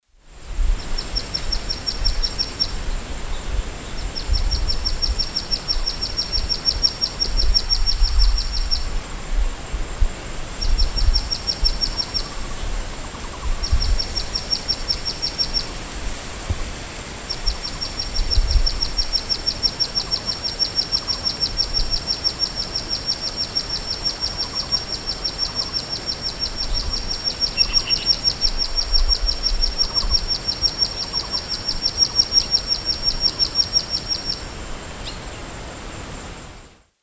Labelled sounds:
Plain Prinia (Prinia inornata)
- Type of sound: song
- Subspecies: flavirostris
- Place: Duli, Chenggong Township, Taitung County, Taiwan
- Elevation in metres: 100
- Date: 2009-05-14 14:20